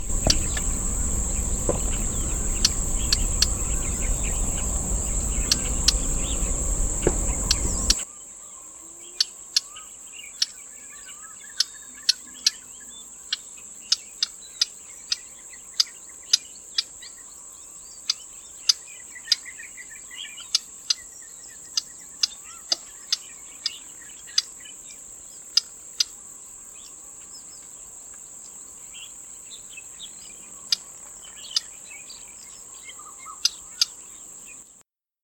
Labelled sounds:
Thick-billed Warbler (Arundinax aedon)
- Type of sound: call
- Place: Lat Krabang, Thailand
- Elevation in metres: 0
- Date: 2019-11-27 17:00